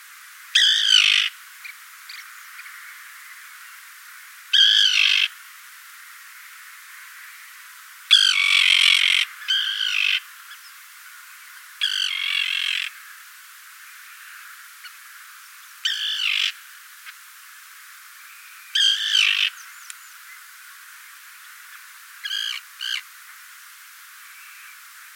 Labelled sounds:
Common Tern (Sterna hirundo)
- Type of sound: alarm call, flight call
- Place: Gruissan, Aude, Languedoc-Roussillon, France
- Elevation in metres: 0
- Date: 2015-05-24 19:30
- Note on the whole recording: Colony